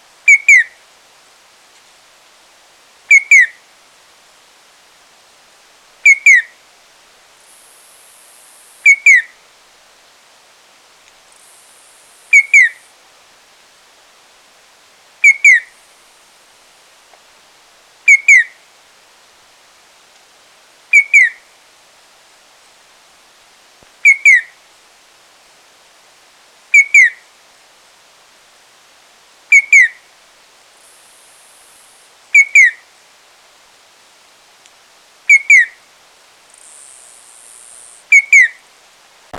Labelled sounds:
Bolivian Antpitta (Grallaria cochabambae)
- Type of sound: song